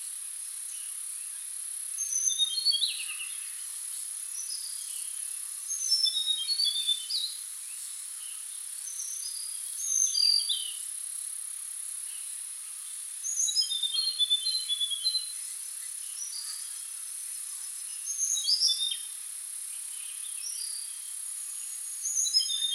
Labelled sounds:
Hill Blue Flycatcher (Cyornis whitei)
- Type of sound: song